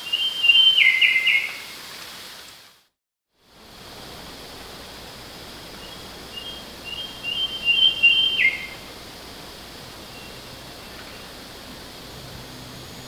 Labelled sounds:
Rusty Whistler (Pachycephala hyperythra)
- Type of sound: song